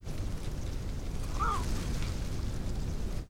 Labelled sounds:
Eurasian Bittern (Botaurus stellaris)
- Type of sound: nocturnal flight call
- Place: Nordfriesland (near List), Schleswig-Holstein, Germany
- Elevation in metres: 10
- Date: 2021-10-09 21:00